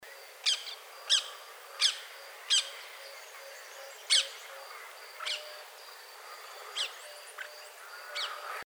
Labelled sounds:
Rose-ringed Parakeet (Psittacula krameri)
- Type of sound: call
- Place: Coagri, Quinhámel, Biombo, Guinea-Bissau
- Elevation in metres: 10
- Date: 2019-03-10 07:00